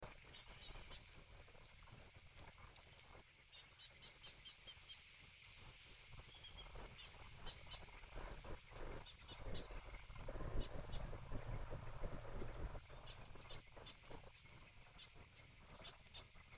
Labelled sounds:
Bell's Vireo (Vireo bellii)
- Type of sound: call
- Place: Santa María Xadani, Santa María Xadani, Oaxaca, Mexico
- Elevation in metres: 0
- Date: 2021-12-17 09:00